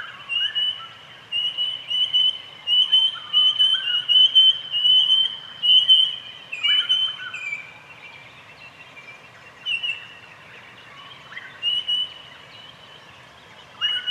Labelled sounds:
Noisy Miner (Manorina melanocephala)
- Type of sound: dawn song